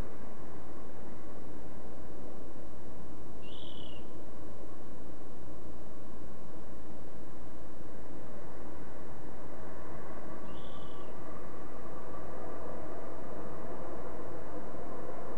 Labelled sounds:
Water Rail (Rallus aquaticus)
- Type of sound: call, flight call, nocturnal flight call
- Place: Résidence Bichat (near Châlons-en-Champagne), Marne, Grand Est, France
- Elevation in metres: 90
- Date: 2024-03-14 01:00